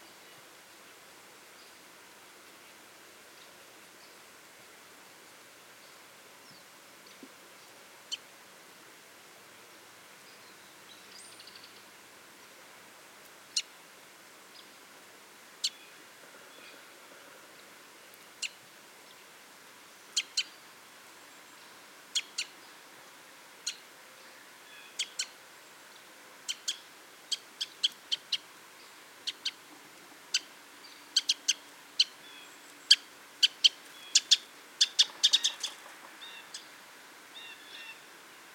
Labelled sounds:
Winter Wren (Troglodytes hiemalis)